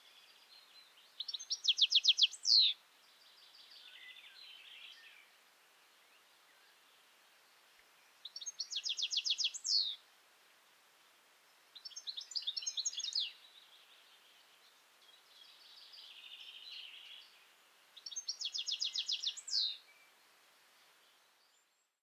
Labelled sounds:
European Goldfinch (Carduelis carduelis)